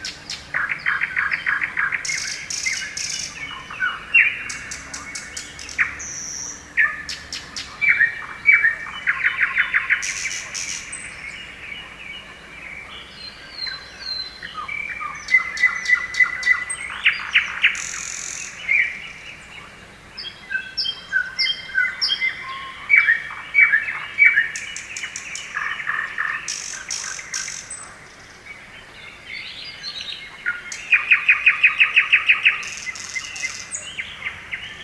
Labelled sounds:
Thrush Nightingale (Luscinia luscinia)
- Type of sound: song